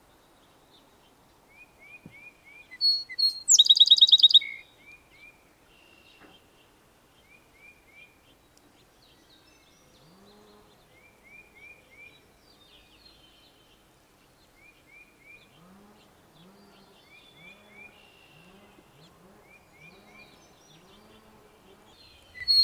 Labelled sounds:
Song Sparrow (Melospiza melodia)
- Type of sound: song
- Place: Chattahoochee National Forest (near Blairsville), Union County, Georgia, United States
- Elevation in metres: 600
- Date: 2014-05-19 18:30